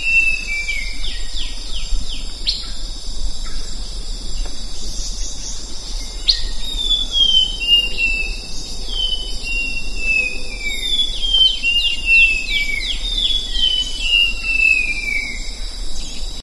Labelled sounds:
Moustached Babbler (Malacopteron magnirostre)
- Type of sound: song